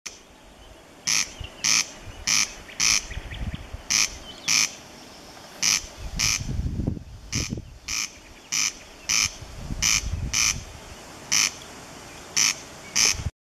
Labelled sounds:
Corn Crake (Crex crex)
- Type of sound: song
- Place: Bialowieza Forest, Poland
- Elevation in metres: 150
- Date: 2015-05-22 13:00